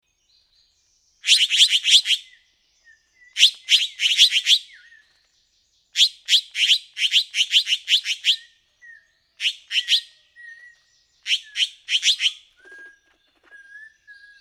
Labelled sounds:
Mexican Jay (Aphelocoma wollweberi)
- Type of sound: call
- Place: Cerro Lucero, San Luis Potosí, Mexico
- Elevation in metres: 2100
- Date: 2016-06-07 06:40
- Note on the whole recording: calls from the same flock as in XC330613